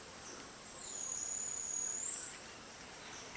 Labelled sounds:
Golden-crowned Spadebill (Platyrinchus coronatus)
- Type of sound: song
- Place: Chile, South of SiksaTingni, Honduras
- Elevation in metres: 150
- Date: 2017-05-14 10:00